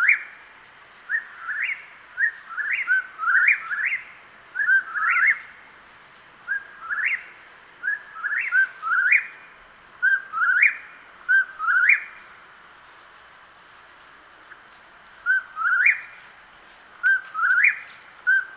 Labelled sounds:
Eastern Whip-poor-will (Antrostomus vociferus)